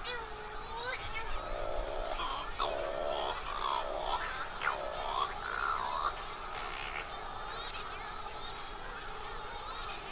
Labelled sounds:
Scopoli's Shearwater (Calonectris diomedea)
- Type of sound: song